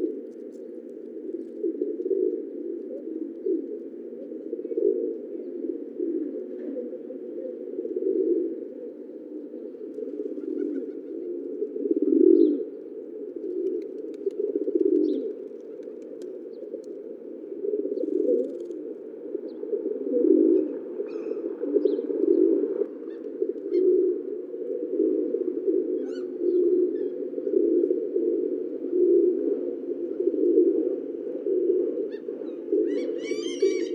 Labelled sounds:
Rock Dove (Columba livia)
- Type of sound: song